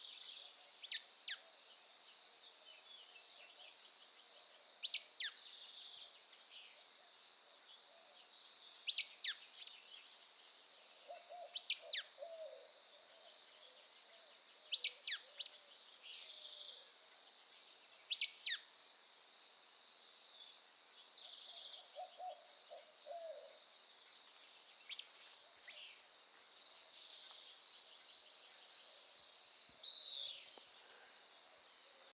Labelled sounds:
Sulphur-bellied Flycatcher (Myiodynastes luteiventris)